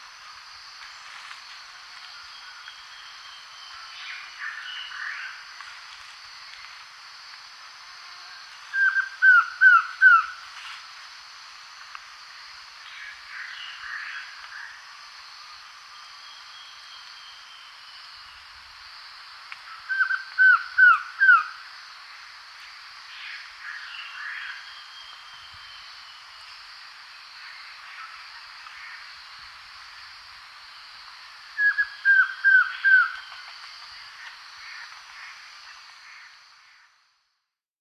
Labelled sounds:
Collared Trogon (Trogon collaris)
- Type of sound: ID certainty 100%. (Archiv. tape 543 side A track 99 seq. A)